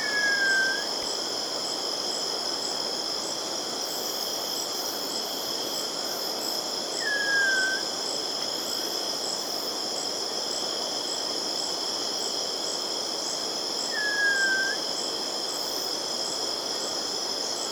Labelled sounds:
Blyth's Frogmouth (Batrachostomus affinis)
- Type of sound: call